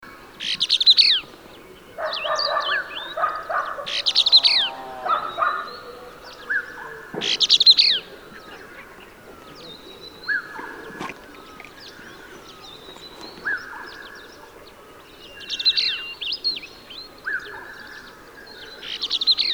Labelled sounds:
Streaked Laughingthrush (Trochalopteron lineatum)
- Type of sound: song
- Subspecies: lineatum
- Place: Devalsari, Uttarakhand, India
- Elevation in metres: 1630
- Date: 2018-03-17 07:16